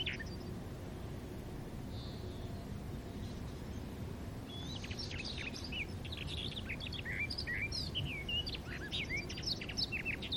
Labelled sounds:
Barred Warbler (Curruca nisoria)